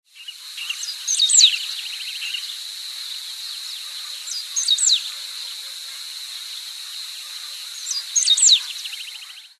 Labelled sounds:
Pampa Finch (Embernagra platensis)
- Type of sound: song
- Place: Argentina Profundidad, Candelaria, Misiones, Argentina
- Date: 1995-11-17